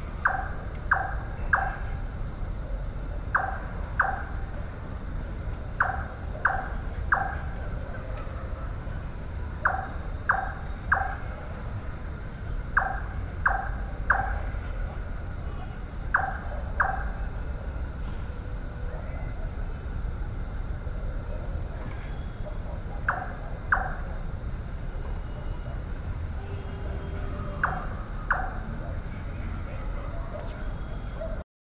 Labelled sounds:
Large-tailed Nightjar (Caprimulgus macrurus)
- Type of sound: call